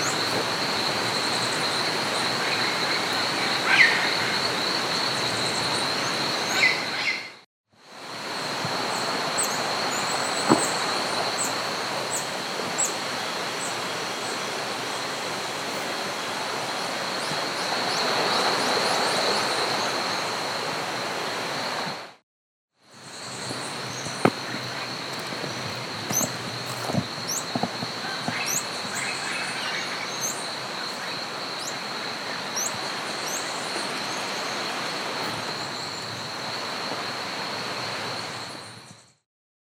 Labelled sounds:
Rufous-breasted Hermit (Glaucis hirsutus)